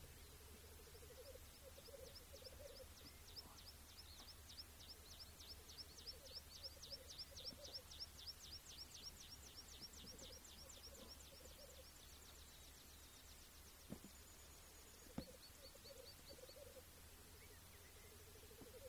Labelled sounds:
Meadow Pipit (Anthus pratensis)
- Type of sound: song
- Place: Niedersachsen, Germany
- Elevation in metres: 90
- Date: 2021-05-29 08:35
- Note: Tascam DR-05X – recording not modified. Recorded at in heath lands